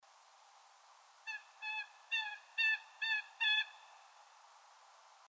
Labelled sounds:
Eurasian Coot (Fulica atra)
- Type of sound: call, flight call
- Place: Mortel, Mook en Middelaar, Limburg, Netherlands
- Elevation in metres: 20
- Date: 2019-03-12 00:04